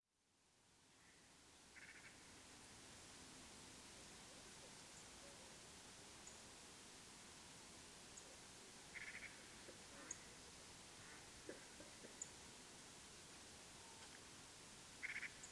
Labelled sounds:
Rustic Bunting (Emberiza rustica)
- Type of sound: call, flight call
- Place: Robertsfors Ö, Robertsfors Municipality, Västerbottens län, Sweden
- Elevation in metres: 0
- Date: 2023-08-24 08:30
- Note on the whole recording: Calls from diurnal passage migrants